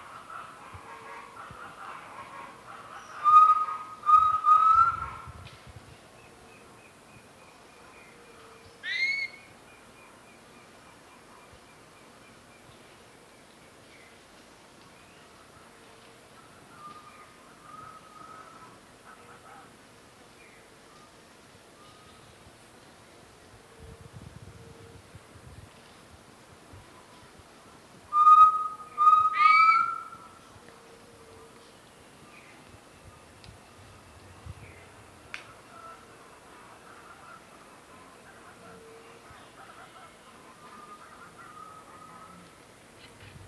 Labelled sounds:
Undulated Tinamou (Crypturellus undulatus)
- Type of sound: song